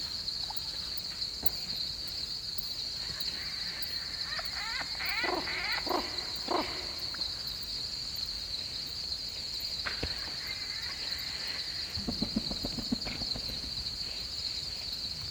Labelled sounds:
Raja Shelduck (Radjah radjah)
- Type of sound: call